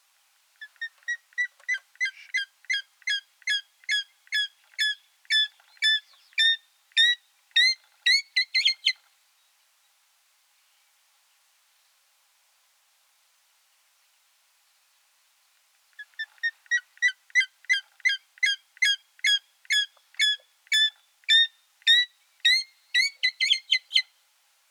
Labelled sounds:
Buff-crested Bustard (Lophotis gindiana)
- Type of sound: song
- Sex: male
- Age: adult
- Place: Samburu National Reserve, Samburu County, Kenya
- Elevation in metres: 850
- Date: 2016-10-15 08:10
- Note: Bird calling from under a bush in arid savannah. Recording extracted from camera video. Amplified and high pass filters applied to reduce camera noise using Audacity